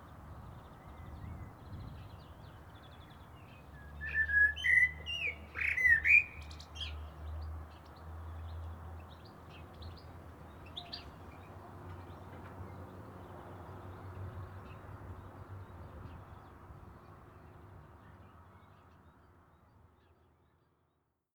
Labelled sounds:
Common Blackbird (Turdus merula)
- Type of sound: song